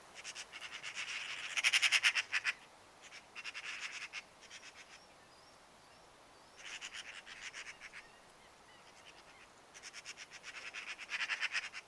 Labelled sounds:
Eurasian Magpie (Pica pica)
- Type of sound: call